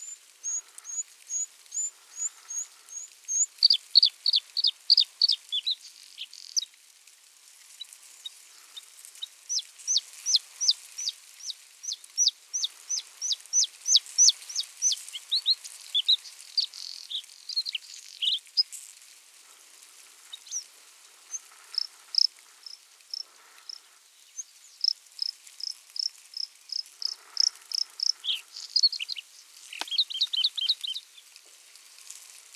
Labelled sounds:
Bluethroat (Luscinia svecica)
- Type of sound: song